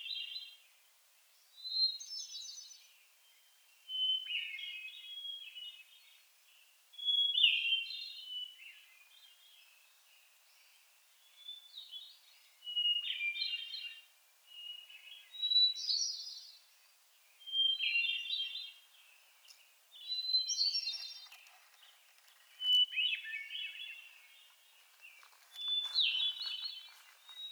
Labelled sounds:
Hermit Thrush (Catharus guttatus)